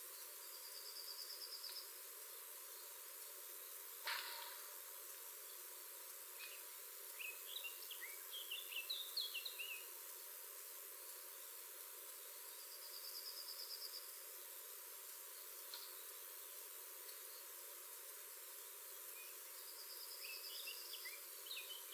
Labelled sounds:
Eurasian Blackcap (Sylvia atricapilla)
- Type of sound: song